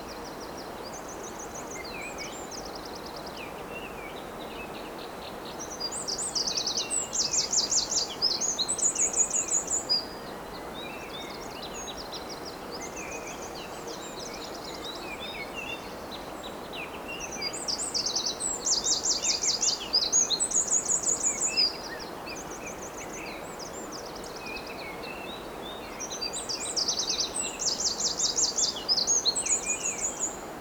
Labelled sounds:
Eurasian Wren (Troglodytes troglodytes)
- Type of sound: song